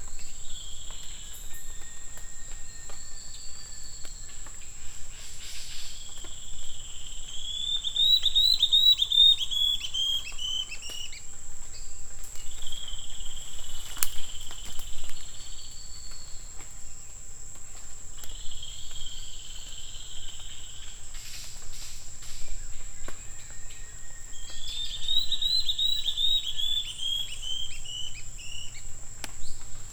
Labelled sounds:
Spotted Antbird (Hylophylax naevioides)
- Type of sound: song